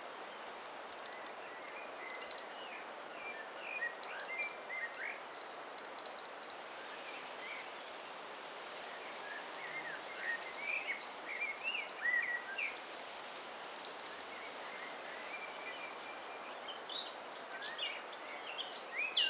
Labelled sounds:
European Robin (Erithacus rubecula)
- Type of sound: alarm call